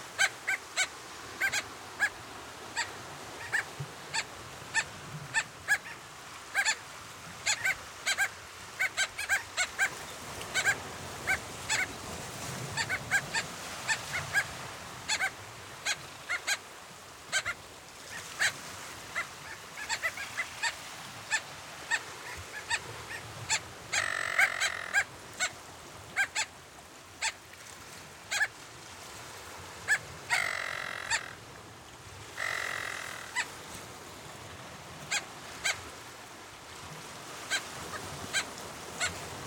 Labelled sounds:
Bridled Tern (Onychoprion anaethetus)
- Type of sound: call